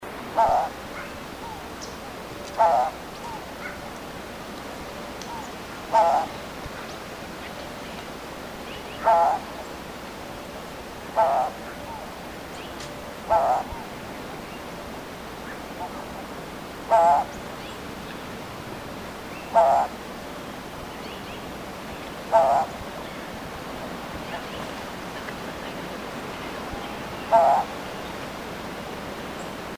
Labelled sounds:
Turquoise-browed Motmot (Eumomota superciliosa)
- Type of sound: song
- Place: Parque Nacional Lomas Barbudal, Guanacaste, Costa Rica
- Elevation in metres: 30
- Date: 1991-03-03